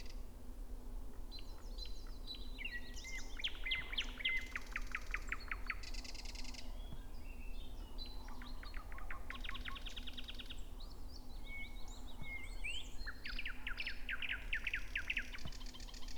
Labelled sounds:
Thrush Nightingale (Luscinia luscinia)
- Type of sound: song